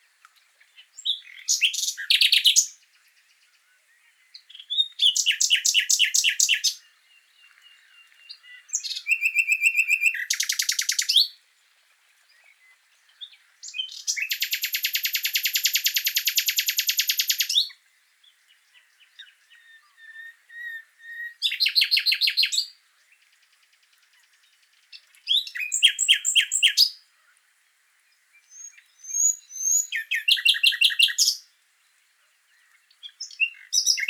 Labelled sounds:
Common Nightingale (Luscinia megarhynchos)
- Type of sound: song